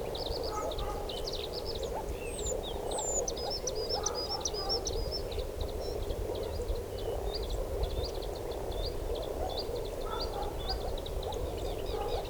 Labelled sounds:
Bluethroat (Luscinia svecica)
- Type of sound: song